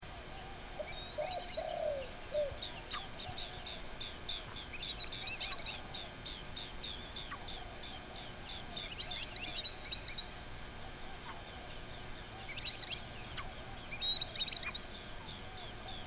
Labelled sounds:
Green Sandpiper (Tringa ochropus)
- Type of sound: flight call
- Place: Sorng Rokavorn Community Forest, Oddar Meanchey Province, Cambodia
- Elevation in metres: 60
- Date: 2010-11-27 08:00